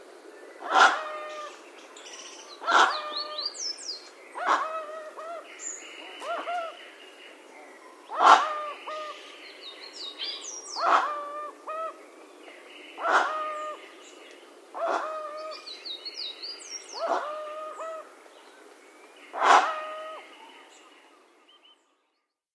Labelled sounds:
Dusky-legged Guan (Penelope obscura)
- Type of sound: call
- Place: Itatiaia National Park - Agulhas Negras road, Brazil
- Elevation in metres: 2100
- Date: 2016-09-18 08:00